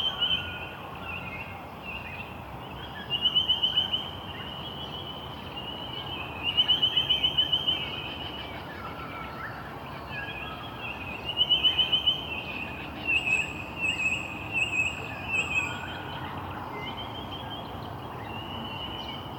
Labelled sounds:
Noisy Miner (Manorina melanocephala)
- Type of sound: dawn song